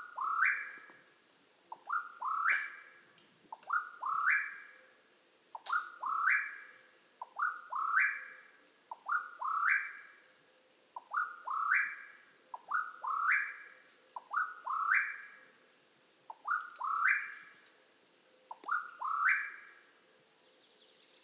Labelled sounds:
Mexican Whip-poor-will (Antrostomus arizonae)